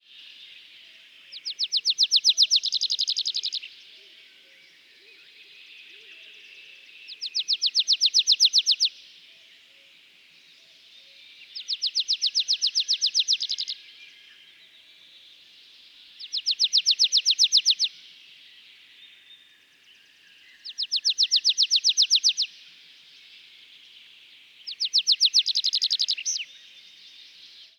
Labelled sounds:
Tree Pipit (Anthus trivialis)
- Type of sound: song
- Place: Valles pagasts, Latvia
- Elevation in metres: 60
- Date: 2007-05-06 04:59
- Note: Before sunrise perching low over the ground